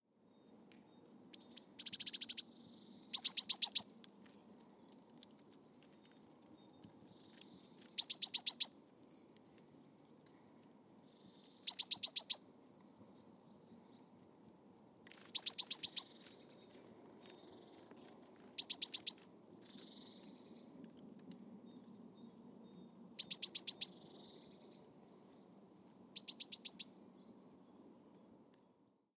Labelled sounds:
Eurasian Blue Tit (Cyanistes caeruleus)
- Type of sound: call, song
- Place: Baggböle, Umeå, Västerbottens län, Sweden
- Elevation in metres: 10
- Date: 2020-03-06 08:00